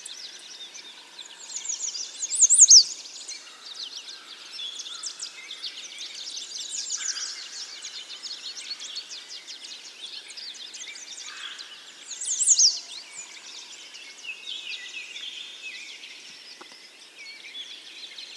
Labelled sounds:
American Redstart (Setophaga ruticilla)
- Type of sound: song